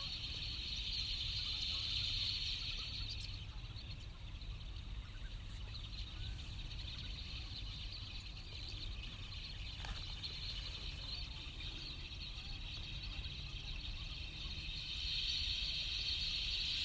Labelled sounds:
Least Sandpiper (Calidris minutilla)